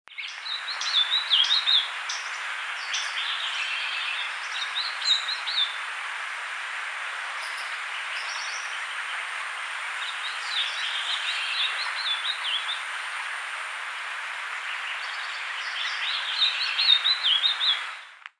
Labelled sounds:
Ultramarine Grosbeak (Cyanoloxia brissonii)
- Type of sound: song
- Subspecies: caucae
- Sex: male
- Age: adult
- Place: Paso La Torre, Yumbo, Valle del Cauca, Colombia
- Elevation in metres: 950
- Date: 2020-11-27 10:00